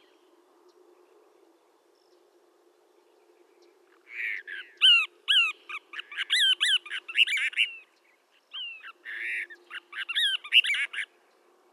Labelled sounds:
Cassin's Kingbird (Tyrannus vociferans)